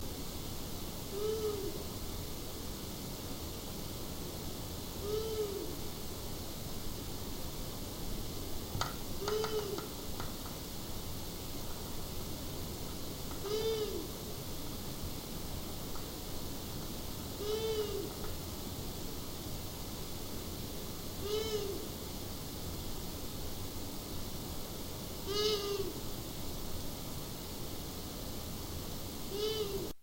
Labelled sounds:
Long-eared Owl (Asio otus)
- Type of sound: song, wings flipping
- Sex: female, male
- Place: Écrins National Park (near Saint-Bonnet-en-Champsaur), Hautes-Alpes, Provence-Alpes-Côte d'Azur, France
- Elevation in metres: 1700
- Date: 2014-04-23 22:00